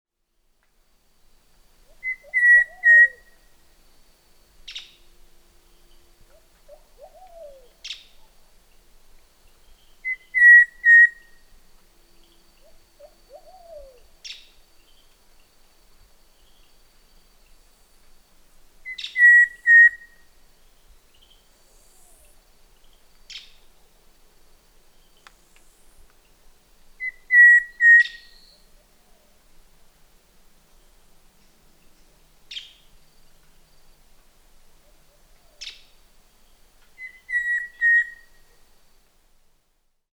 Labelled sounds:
Yellow-breasted Antpitta (Grallaria flavotincta)
- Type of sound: song
- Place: Nariño; La Planada, near visitor's center, Colombia
- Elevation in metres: 1800
- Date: 2016-08-19 18:00